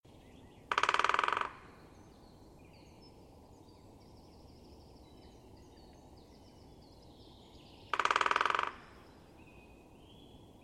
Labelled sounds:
Great Spotted Woodpecker (Dendrocopos major)
- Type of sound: drumming
- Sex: female
- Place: Tärnan, Uppland, Sweden
- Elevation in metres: 70
- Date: 2018-04-28 08:00
- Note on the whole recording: SNR 56dB(ISO/ITU) Obs på Artportalen